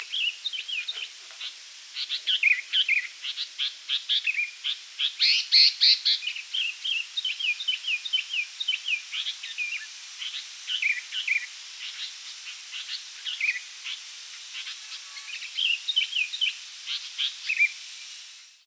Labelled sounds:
Sooty-headed Bulbul (Pycnonotus aurigaster)
- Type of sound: song
- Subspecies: resurrectus
- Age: adult
- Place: 象州古象温泉度假村(Hotspring Resort in Siongzou), Laibin, Guangxi, China
- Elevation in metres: 110
- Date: 2022-07-26 09:20
- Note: Zoom F1+sgh6recorded A very interesting type of song from this species-I could hardly believe this was a Bulbul singing